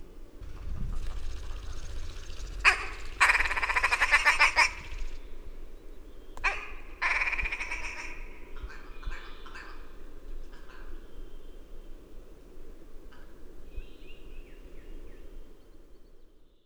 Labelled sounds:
Willow Ptarmigan (Lagopus lagopus)